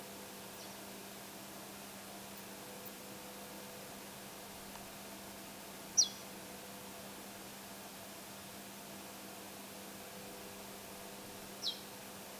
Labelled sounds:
Ortolan Bunting (Emberiza hortulana)
- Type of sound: nocturnal flight call
- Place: Rochefort, Charente-Maritime, Nouvelle-Aquitaine, France
- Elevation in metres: 10
- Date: 2022-08-23 03:00